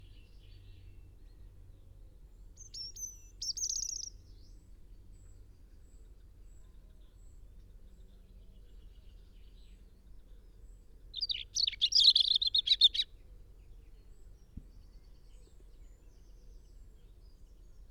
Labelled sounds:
European Robin (Erithacus rubecula)
- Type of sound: song
- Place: Ryedale District (near West Lutton), North Yorkshire, England, United Kingdom
- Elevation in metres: 100
- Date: 2017-04-04 07:39